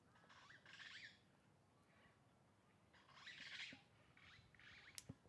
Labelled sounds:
Long-tailed Glossy Starling (Lamprotornis caudatus)
- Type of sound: song
- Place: Tendaba, Kiang Central, Lower River, Gambia
- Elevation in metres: 0
- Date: 2023-02-05 15:30